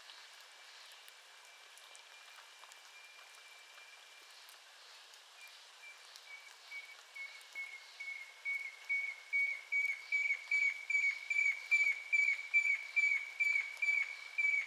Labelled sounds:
Eared Quetzal (Euptilotis neoxenus)
- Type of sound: song